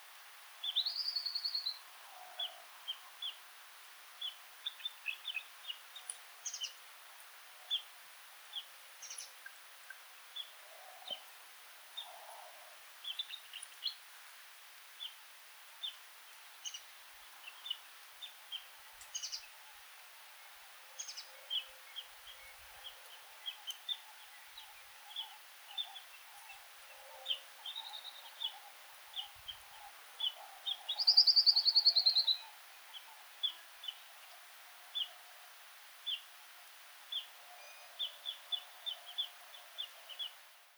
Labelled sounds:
Senegal Eremomela (Eremomela pusilla)
- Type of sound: call